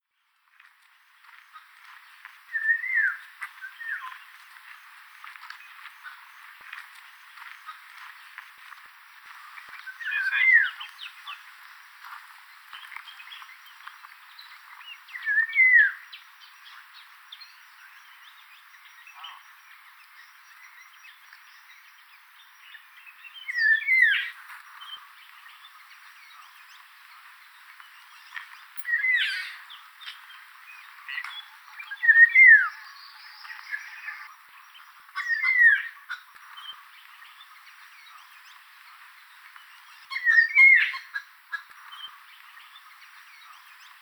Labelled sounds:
African Golden Oriole (Oriolus auratus)
- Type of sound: song
- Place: Canghungo, Cacheu, Guinea-Bissau
- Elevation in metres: 20
- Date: 2020-01-12 10:27